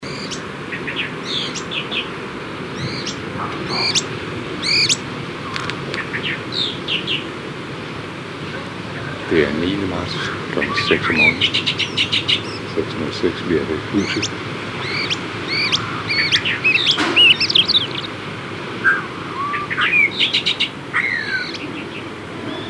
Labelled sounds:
Baird's Flycatcher (Myiodynastes bairdii)
- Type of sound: dawn song
- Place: Guayas: 3 km E Pacoa Beach, Ecuador
- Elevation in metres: 10
- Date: 2002-03-09 06:06